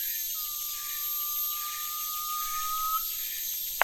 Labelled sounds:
Garnet Pitta (Erythropitta granatina)
- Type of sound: call
- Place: Jalan Mungkom, Brunei
- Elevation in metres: 50
- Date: 2019-03-24 10:00